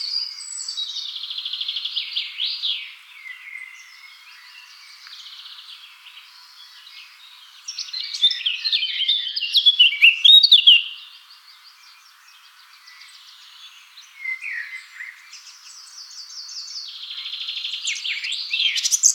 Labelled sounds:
Eurasian Blackcap (Sylvia atricapilla)
- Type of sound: song